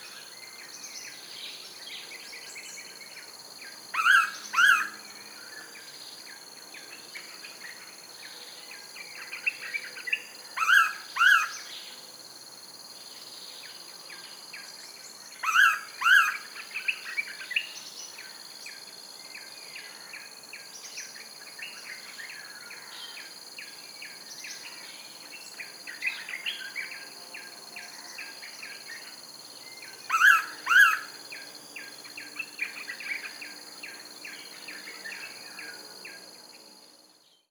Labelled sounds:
Mangrove Pitta (Pitta megarhyncha)
- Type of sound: song